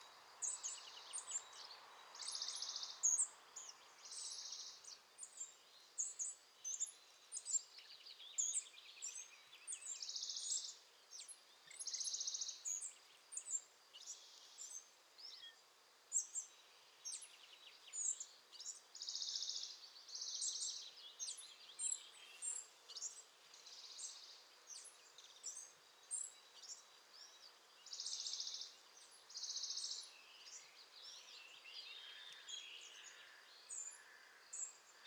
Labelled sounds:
Spotted Flycatcher (Muscicapa striata)